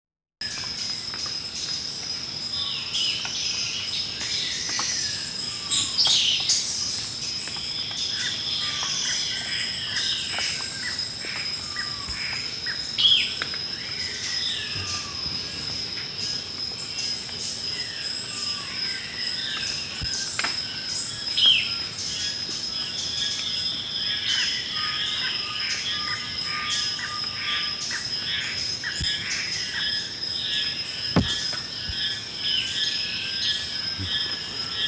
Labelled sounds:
Golden-headed Manakin (Ceratopipra erythrocephala)
- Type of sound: call
- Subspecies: berlepschi
- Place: Pastaza: Churunalpi, 5 km N Canelos, Ecuador
- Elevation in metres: 600
- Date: 1996-09-12 06:17